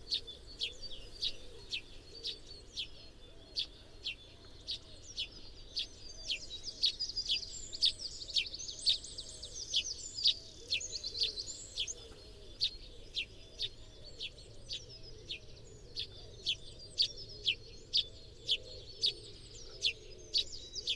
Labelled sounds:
Eurasian Tree Sparrow (Passer montanus)
- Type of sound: call